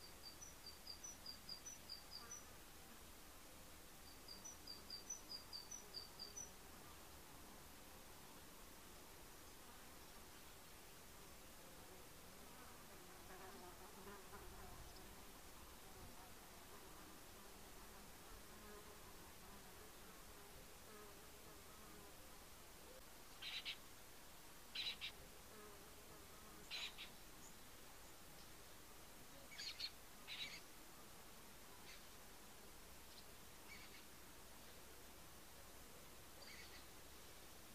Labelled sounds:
Lesser Kestrel (Falco naumanni)